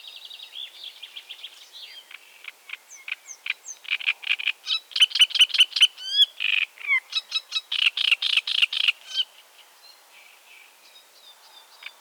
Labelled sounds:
Great Reed Warbler (Acrocephalus arundinaceus)
- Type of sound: song